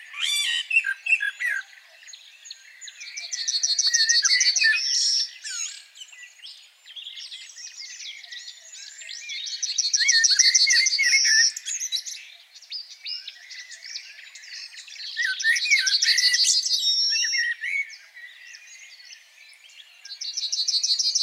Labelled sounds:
Yellowhammer (Emberiza citrinella)
- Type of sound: song